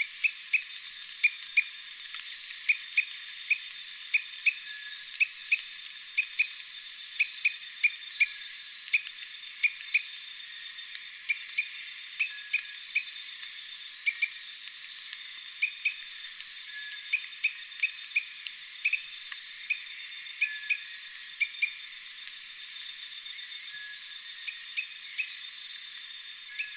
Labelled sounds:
Eared Pygmy Tyrant (Myiornis auricularis)
- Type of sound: song